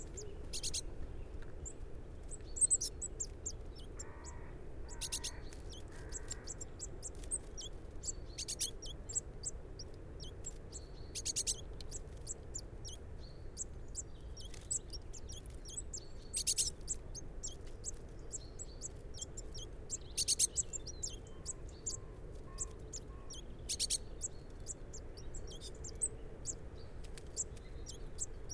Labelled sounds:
Eurasian Blue Tit (Cyanistes caeruleus)
- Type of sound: call
- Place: Ryedale District (near Helperthorpe), North Yorkshire, England, United Kingdom
- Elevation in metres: 90
- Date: 2016-02-10 07:37